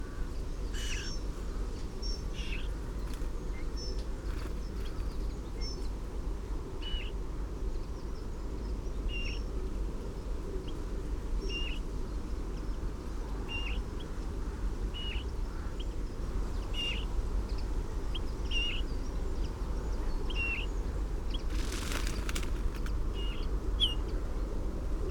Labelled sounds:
Eurasian Bullfinch (Pyrrhula pyrrhula)
- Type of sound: call
- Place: Ryedale District (near West Lutton), North Yorkshire, England, United Kingdom
- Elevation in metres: 100
- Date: 2009-08-02
- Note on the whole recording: Bullfinch calls ... not filtered ... parabolic ... background noise